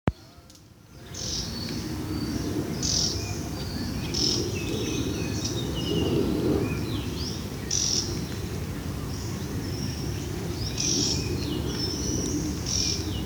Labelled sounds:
Taiga Flycatcher (Ficedula albicilla)
- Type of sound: call
- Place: Tambon Sai Ma, Amphoe Mueang Nonthaburi, Chang Wat Nonthaburi, Thailand
- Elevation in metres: 10
- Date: 2017-12-27 12:30
- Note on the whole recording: Sporadic rainfall. 2 individuals but one of them preferred silence